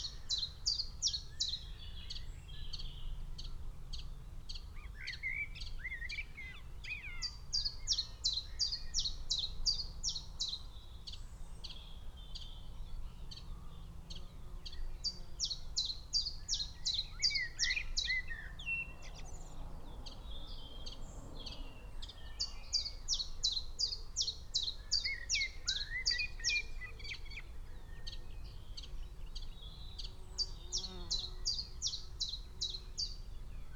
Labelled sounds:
Common Chiffchaff (Phylloscopus collybita)